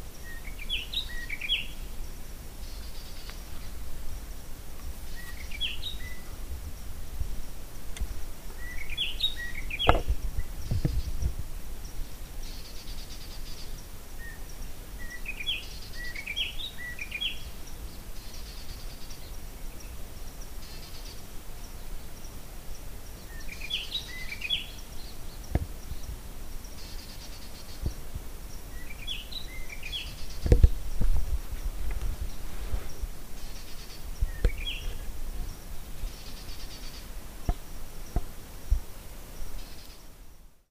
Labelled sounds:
Hume's Wheatear (Oenanthe albonigra)
- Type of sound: song